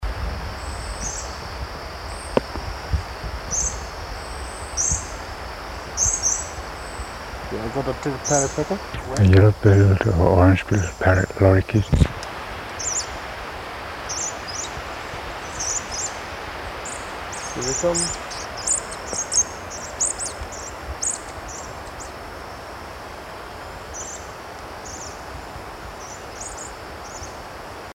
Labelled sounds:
Orange-billed Lorikeet (Neopsittacus pullicauda)
- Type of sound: call
- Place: Papua New Guinea 'Warili Lodge' near Tari, Southern Highlands, Papua New Guinea
- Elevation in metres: 2000
- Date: 2006-12-24 16:35